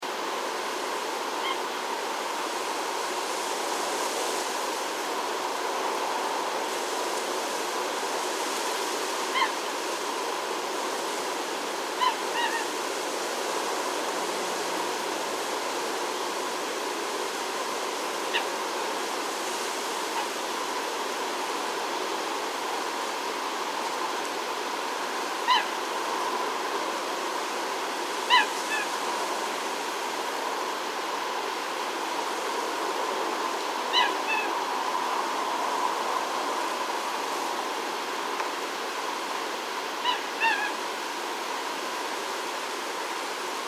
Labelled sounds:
Eurasian Coot (Fulica atra)
- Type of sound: nocturnal flight call
- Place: Great Britain (near Hexham), Northumberland, England, United Kingdom
- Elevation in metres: 150
- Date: 2022-02-25 19:30